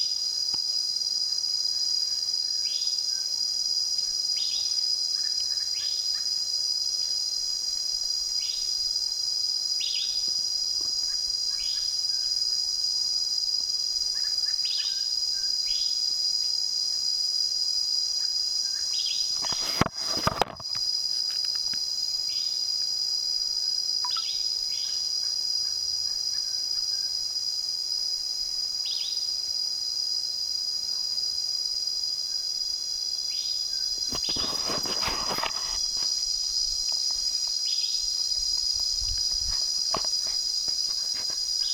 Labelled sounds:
Sombre Greenbul (Andropadus importunus)
- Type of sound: call